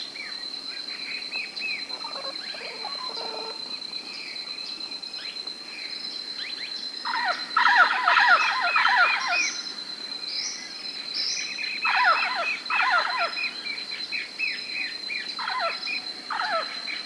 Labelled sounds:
Southern Mealy Amazon (Amazona farinosa)